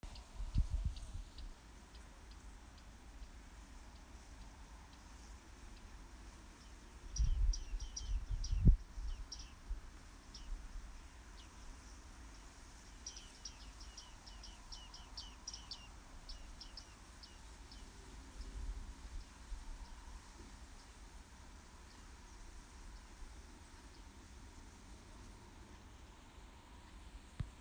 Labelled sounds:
Bearded Reedling (Panurus biarmicus)
- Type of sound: call
- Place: Hjälstaviken, Sweden
- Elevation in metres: 0
- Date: 2020-10-02 09:00